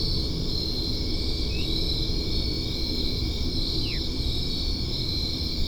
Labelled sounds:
Veery (Catharus fuscescens)
- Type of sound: nocturnal flight call
- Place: Elkins Park, PA, United States
- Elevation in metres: 60
- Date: 2023-09-14 00:35